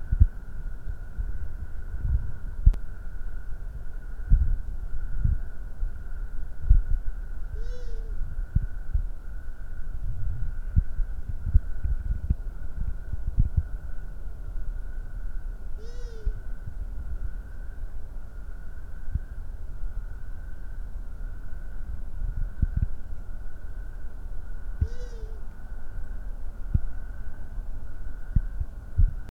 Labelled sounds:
Long-eared Owl (Asio otus)
- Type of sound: song